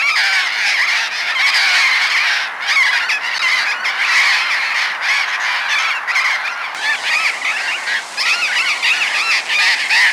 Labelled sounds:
Burrowing Parrot (Cyanoliseus patagonus)